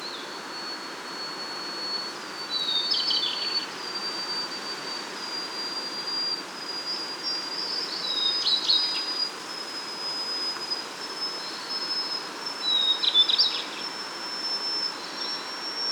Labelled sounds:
Yellow-bellied Bush Warbler (Horornis acanthizoides)
- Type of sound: song
- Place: Guanwu, Taiwan
- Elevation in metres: 2200
- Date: 2020-06-11 06:00